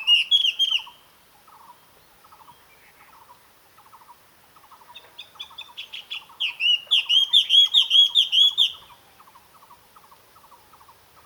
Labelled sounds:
Spiny Babbler (Turdoides nipalensis)
- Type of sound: song